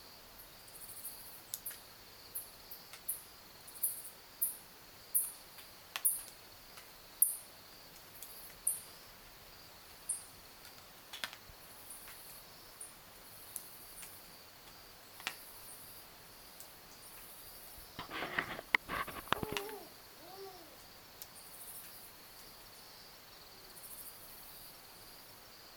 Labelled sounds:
Spotted Eagle-Owl (Bubo africanus)
- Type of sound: call